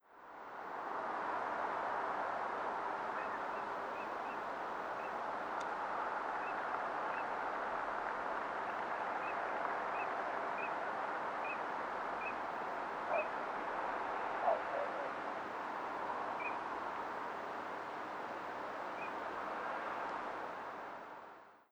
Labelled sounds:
Eurasian Teal (Anas crecca)
- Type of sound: nocturnal flight call
- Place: Tartu, Tartu City, Tartu maakond, Estonia
- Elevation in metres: 70
- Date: 2020-04-05 22:30